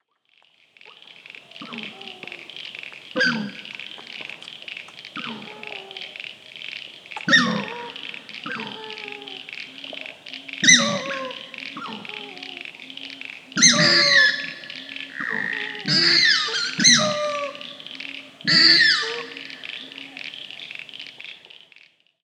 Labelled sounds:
Australasian Swamphen (Porphyrio melanotus)
- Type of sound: call
- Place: Dunn's Swamp, Wollemi National Park, New South Wales, Australia
- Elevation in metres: 650
- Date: 2016-10-24 03:00